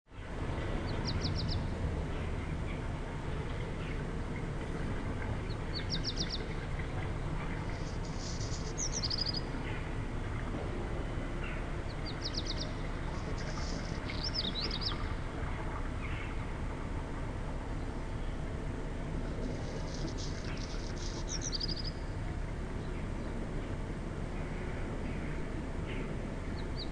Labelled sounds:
Black Redstart (Phoenicurus ochruros)
- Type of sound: song
- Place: Catania, Sicily, Italy
- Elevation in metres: 72
- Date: 2012-03-05 7:15